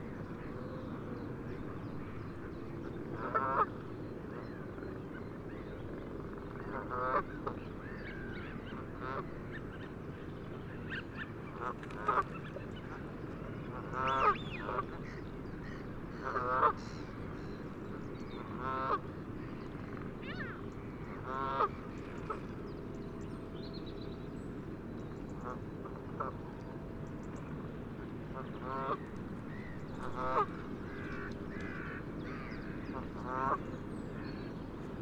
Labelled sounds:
Canada Goose (Branta canadensis)